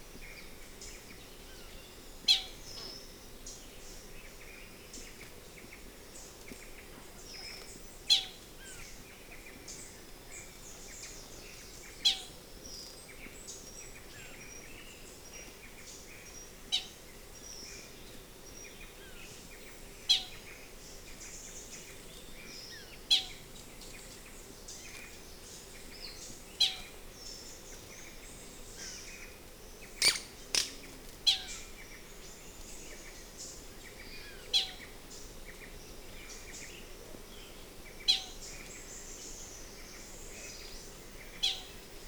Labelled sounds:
Kinglet Manakin (Machaeropterus regulus)